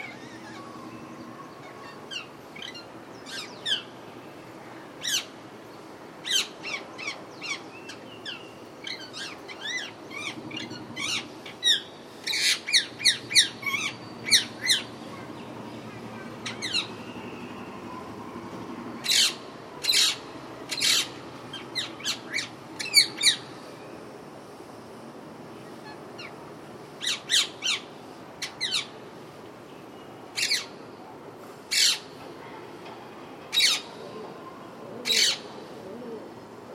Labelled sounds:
Rose-ringed Parakeet (Psittacula krameri)
- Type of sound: call
- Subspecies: manillensis
- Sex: female
- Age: adult
- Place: Pune, Pune, Maharashtra, India
- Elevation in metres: 600
- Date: 2018-08-12 13:19